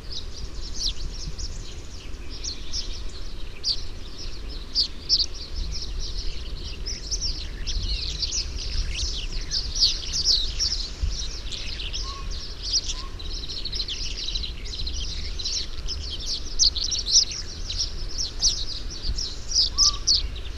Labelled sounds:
Nepal House Martin (Delichon nipalense)
- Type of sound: call